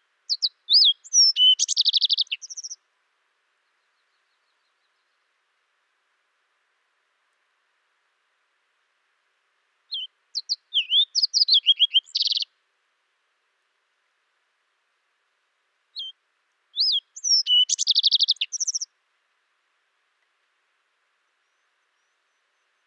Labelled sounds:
Slate-colored Fox Sparrow (Passerella schistacea)
- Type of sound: song